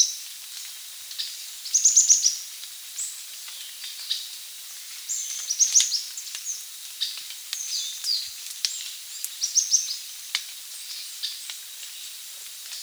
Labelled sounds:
Streaked Xenops (Xenops rutilans)
- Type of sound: song